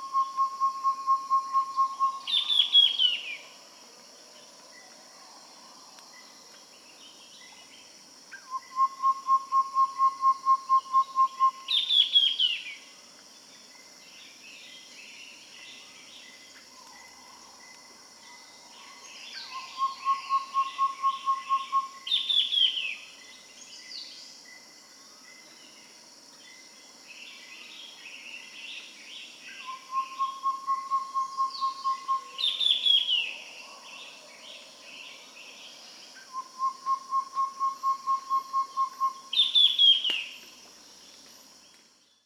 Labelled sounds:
Black-throated Babbler (Stachyris nigricollis)
- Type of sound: song